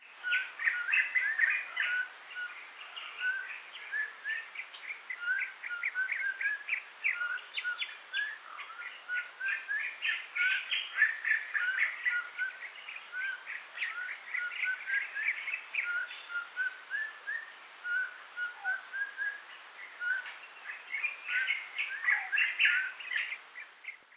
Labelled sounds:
White-bellied Robin-Chat (Cossyphicula roberti)
- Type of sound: song
- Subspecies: rufescentior
- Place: Kibira Forest NP (Teza), Burundi
- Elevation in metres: 2200
- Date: 2019-07-14 11:00